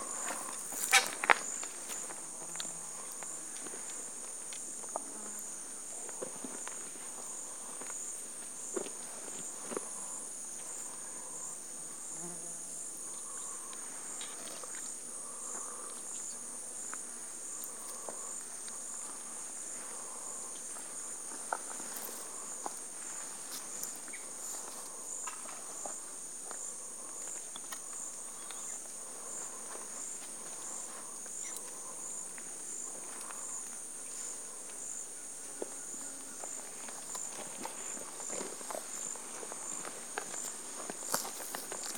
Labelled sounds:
Azure-naped Jay (Cyanocorax heilprini)
- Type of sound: call